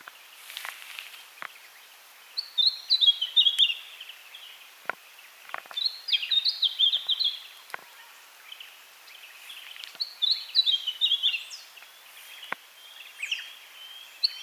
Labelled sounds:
Flame Robin (Petroica phoenicea)
- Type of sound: song
- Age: adult
- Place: South Bruny Island, TAS, Australia
- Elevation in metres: 10
- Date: 2022-11-22 09:30
- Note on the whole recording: Natural vocalizations from single individual on Inala property on trail in drier hill forest